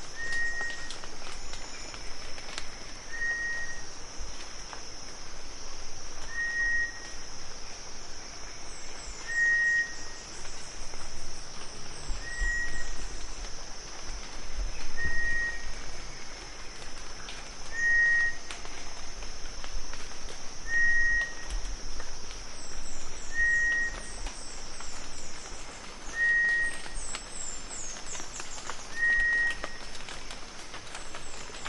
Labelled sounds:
Bartlett's Tinamou (Crypturellus bartletti)
- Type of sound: song